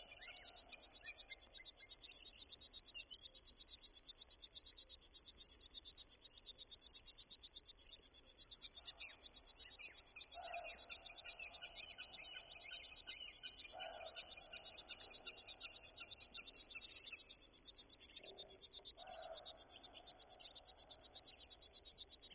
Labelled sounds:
River Warbler (Locustella fluviatilis)
- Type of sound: song